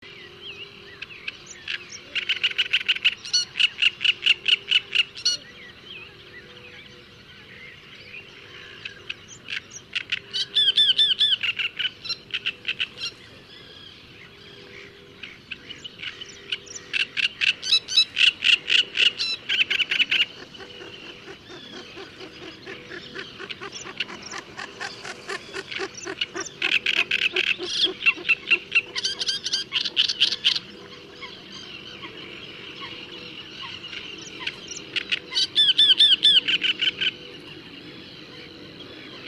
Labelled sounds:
Great Reed Warbler (Acrocephalus arundinaceus)
- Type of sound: song
- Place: Cudrefin VD, Switzerland
- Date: 2007-04-29